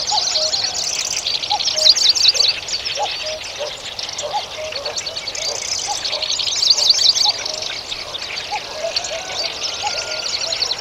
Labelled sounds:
Pallas's Grasshopper Warbler (Helopsaltes certhiola)